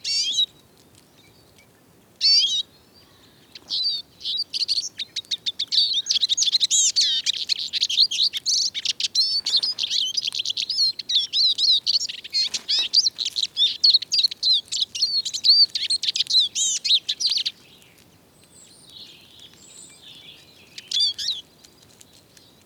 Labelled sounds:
Eurasian Siskin (Spinus spinus)